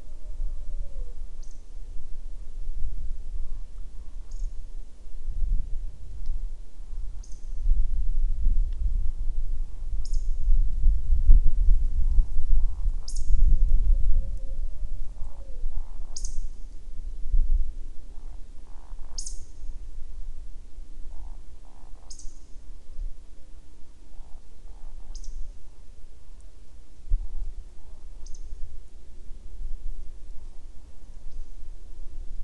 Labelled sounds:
Eurasian Woodcock (Scolopax rusticola)